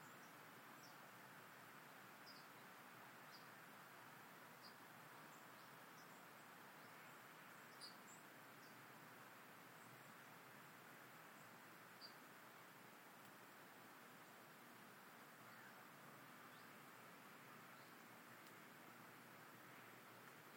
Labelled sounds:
Yellowhammer (Emberiza citrinella)